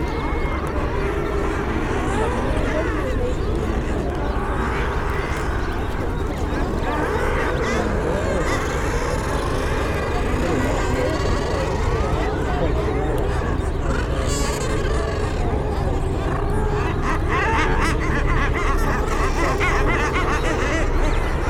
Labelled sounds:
Common Murre (Uria aalge)